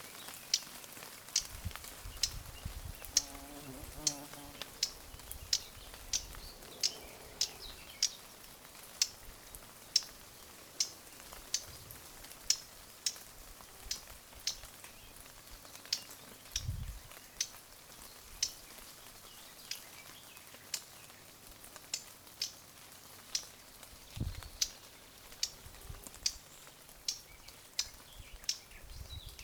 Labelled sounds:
Blyth's Reed Warbler (Acrocephalus dumetorum)
- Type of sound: alarm call